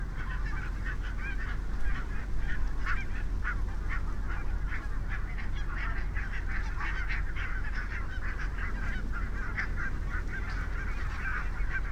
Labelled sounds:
Barnacle Goose (Branta leucopsis)
- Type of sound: call, flight call
- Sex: female, male
- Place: Ruthwell, Dumfries and Galloway, Scotland, United Kingdom
- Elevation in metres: 10
- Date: 2022-02-02 15:50
- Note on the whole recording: Barnacle geese call ... xlr sass on tripod to Zoom H5 ... edited extended recording ... background noise